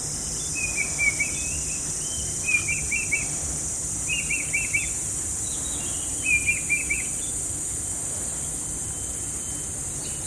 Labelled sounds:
Banded Bay Cuckoo (Cacomantis sonneratii)